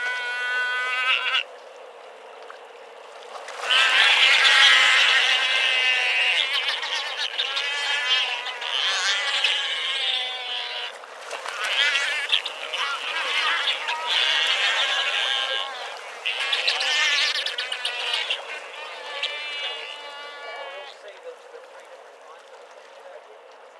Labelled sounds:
Shy Albatross (Thalassarche cauta)
- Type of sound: call